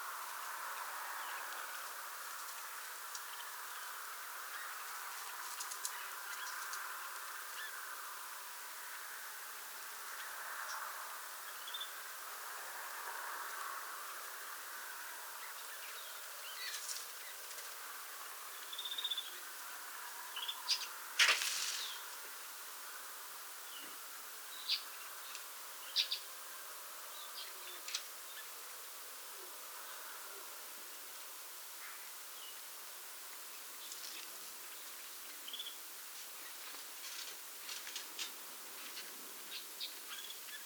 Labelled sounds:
Snow Bunting (Plectrophenax nivalis)